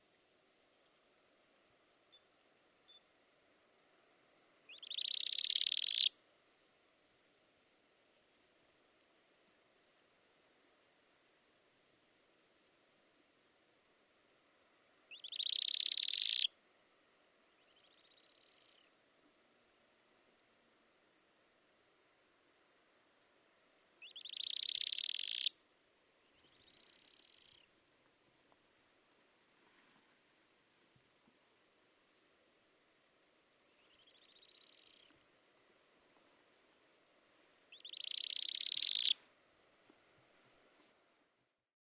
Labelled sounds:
Streak-backed Canastero (Asthenes wyatti)
- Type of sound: song